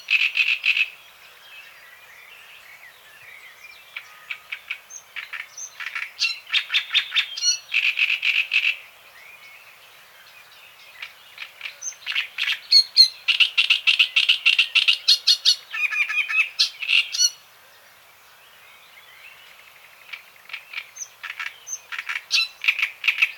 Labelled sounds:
Great Reed Warbler (Acrocephalus arundinaceus)
- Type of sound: song